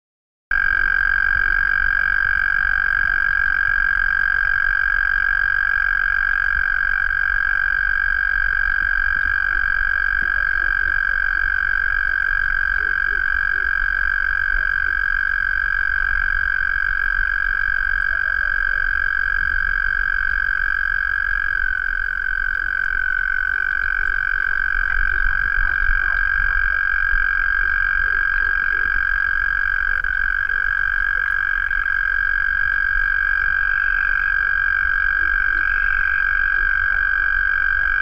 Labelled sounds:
European mole cricket (Gryllotalpa gryllotalpa)
- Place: Działdowo (near Kurki), działdowski, warmińsko-mazurskie, Poland
- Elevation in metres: 140
- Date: 2021-06-19 22:30